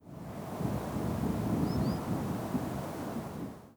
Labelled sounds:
Common Sandpiper (Actitis hypoleucos)
- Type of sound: nocturnal flight call
- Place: Monument A Georges Brugmann (near Jette), Bruxelles, Belgium
- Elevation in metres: 40
- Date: 2020-04-21 04:28
- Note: NFC-recording. Editing: amplify +15 db